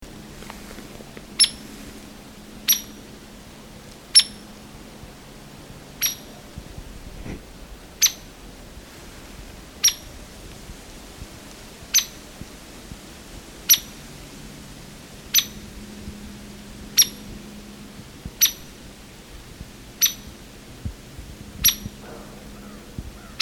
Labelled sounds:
Hairy Woodpecker (Leuconotopicus villosus)
- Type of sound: call
- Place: Sherburne National Wildlife Refuge, United States
- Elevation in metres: 300
- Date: 2020-01-19 14:16
- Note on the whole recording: Light snowfall, calm, overcast, ~13 degrees Farenheit Calls from a single bird, possibly a delayed response to playback of similar calls. Two short flights made during bout, and at least one of the calls was delivered in flight